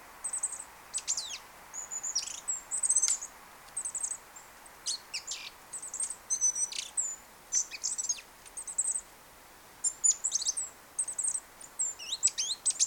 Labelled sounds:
Goldcrest (Regulus regulus)